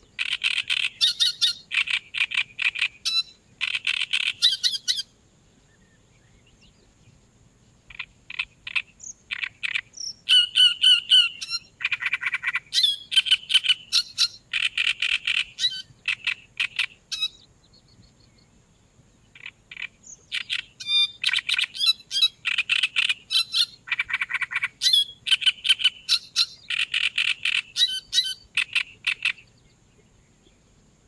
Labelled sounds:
Great Reed Warbler (Acrocephalus arundinaceus)
- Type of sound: song